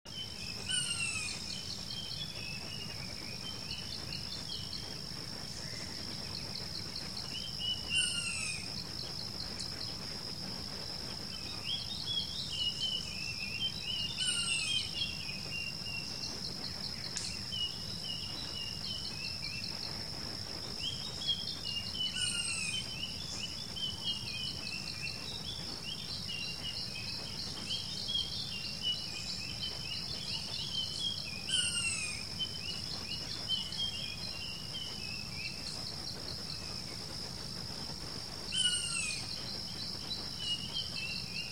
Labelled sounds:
Lesser Yellownape (Picus chlorolophus)
- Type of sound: call
- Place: Vansda National Park, Gujarat, India
- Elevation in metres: 150
- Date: 2021-10-31 09:30
- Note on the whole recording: single bird calling